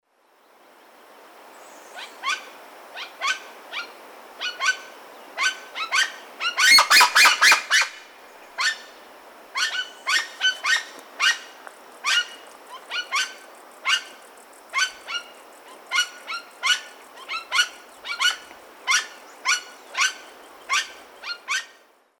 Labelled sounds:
Rufous-headed Chachalaca (Ortalis erythroptera)
- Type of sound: alarm calls
- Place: Loja: Sozoranga area, Ecuador
- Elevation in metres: 1500